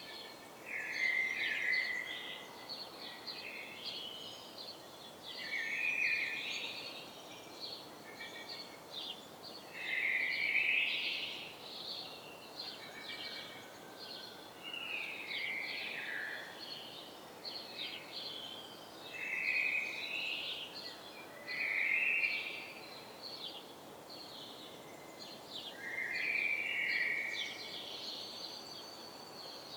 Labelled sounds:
Common Blackbird (Turdus merula)
- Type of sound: song